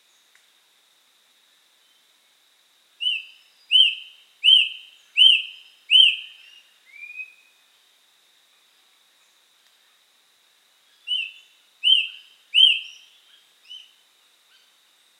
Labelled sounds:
Rusty-breasted Cuckoo (Cacomantis sepulcralis)
- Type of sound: song